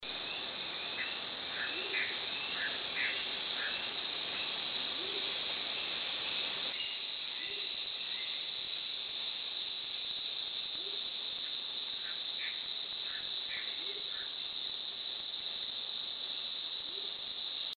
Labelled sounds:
Grey Antbird (Cercomacra cinerascens)
- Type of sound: song
- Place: rio Madeira, Porto Velho, Rondônia, Brazil
- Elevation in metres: 120
- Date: 2011-02-26 09:00
- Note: Near of Abunã District, bank right of Madeira River!